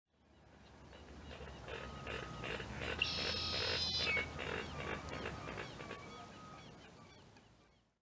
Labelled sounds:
American Coot (Fulica americana)
- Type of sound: call
- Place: Laguna de la Herrera, Mosquera, Cundinamarca, Colombia
- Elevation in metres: 2500
- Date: 2016-02-21 09:00